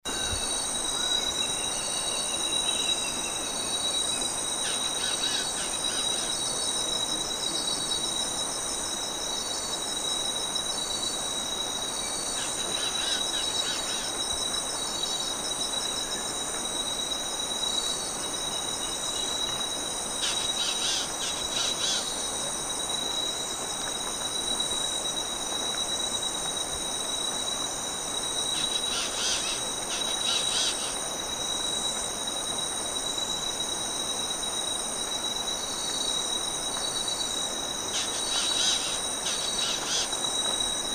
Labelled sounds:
Stout-billed Cuckooshrike (Coracina caeruleogrisea)
- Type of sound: song?
- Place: Ok Menga near Tabubil, Western Province, Papua New Guinea
- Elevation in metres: 900
- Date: 2009-08-11 10:00